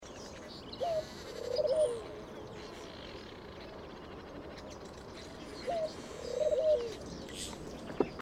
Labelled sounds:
African Collared Dove (Streptopelia roseogrisea)
- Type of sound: song
- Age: adult
- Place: Alsawalimah, Sabya, Jazan Province, Saudi Arabia
- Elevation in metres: 40
- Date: 2022-08-19 11:30